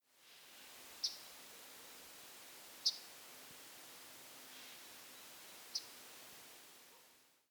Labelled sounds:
Yellowhammer (Emberiza citrinella)
- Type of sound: call
- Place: ROD Browarnik (near Tychy), Tychy, śląskie, Poland
- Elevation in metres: 260
- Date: 2020-03-14 10:37
- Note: Mixed forest, high pass filter 2500 Hz 6 dB, ZOOM H1n